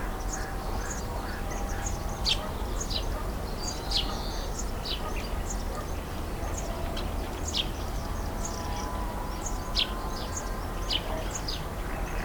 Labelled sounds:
Daurian Starling (Agropsar sturninus)